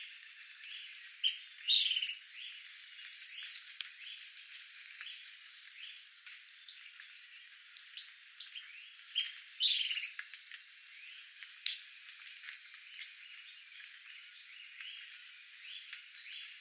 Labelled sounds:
Slaty-capped Flycatcher (Leptopogon superciliaris)
- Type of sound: call
- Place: Mindo, Pichincha, Ecuador
- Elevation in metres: 1200
- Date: 2015-02-04 09:00